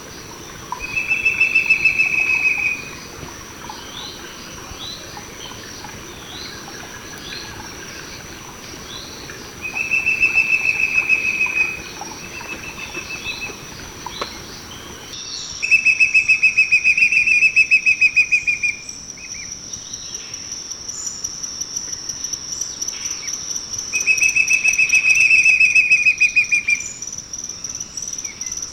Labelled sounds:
Western Fire-eye (Pyriglena maura)
- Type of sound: song